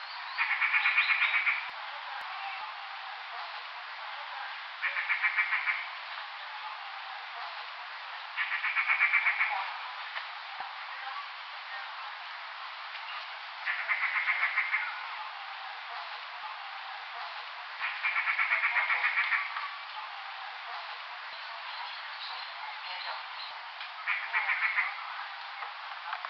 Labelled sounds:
Broad-billed Roller (Eurystomus glaucurus)
- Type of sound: call, flight call
- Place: Antsalova, Mahajanga, Madagascar
- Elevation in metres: 50
- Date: 2015-11-17 17:00